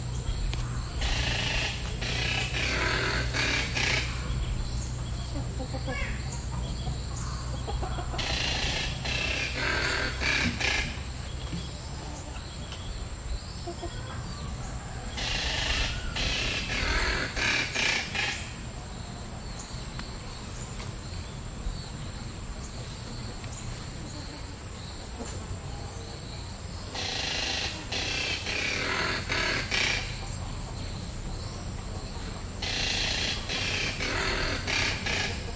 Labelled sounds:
Crested Caracara (Caracara plancus)
- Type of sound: song
- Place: Metetí, Darién, Panama
- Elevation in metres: 50
- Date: 2021-10-28 15:00